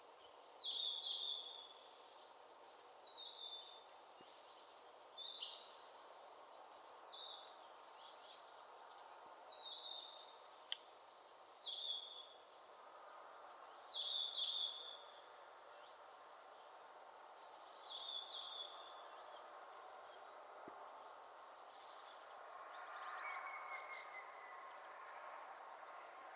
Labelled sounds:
Pine Grosbeak (Pinicola enucleator)
- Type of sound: call
- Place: Norra Långsbo, Delsbo, Hälsingland, Sweden
- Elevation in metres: 50
- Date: 2019-10-28 08:40